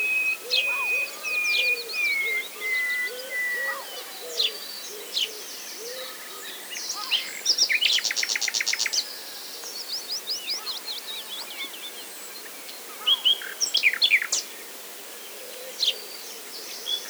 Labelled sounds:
Common Nightingale (Luscinia megarhynchos)
- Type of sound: song